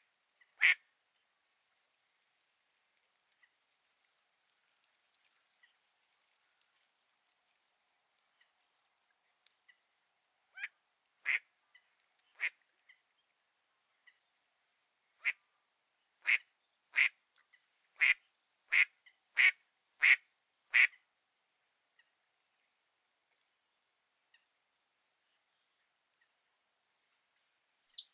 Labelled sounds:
Mallard (Anas platyrhynchos)
- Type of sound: call